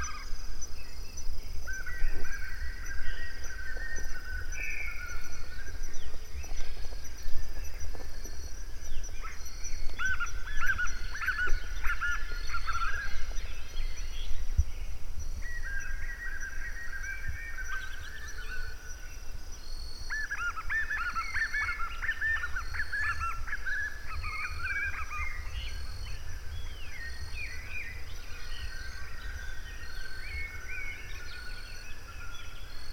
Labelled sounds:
White-eared Puffbird (Nystalus chacuru)
- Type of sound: song